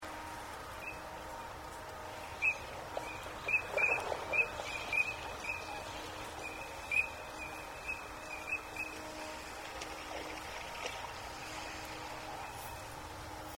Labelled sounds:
Eurasian Teal (Anas crecca)
- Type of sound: call
- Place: Estany d'Ivars-Vilasana, El Pla d'Urgell, Catalunya, Spain
- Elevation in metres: 240
- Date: 2022-02-11 15:30